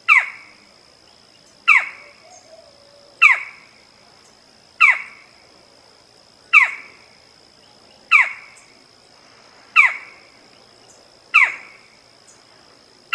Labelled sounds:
Barred Forest Falcon (Micrastur ruficollis)